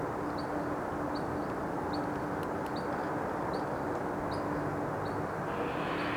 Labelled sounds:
Eurasian Coot (Fulica atra)
- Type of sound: call, flight call, nocturnal flight call, whistles
- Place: Saclay, Essonne, Île-de-France, France
- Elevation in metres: 150
- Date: 2018-04-06 01:00